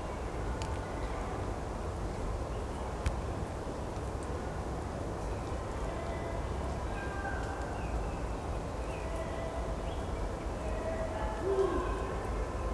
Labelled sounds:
Ural Owl (Strix uralensis)